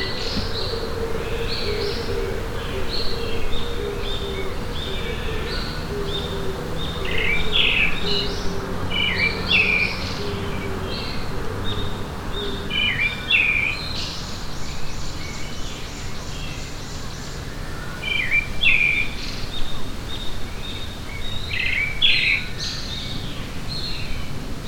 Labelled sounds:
Pale Thrush (Turdus pallidus)
- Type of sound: song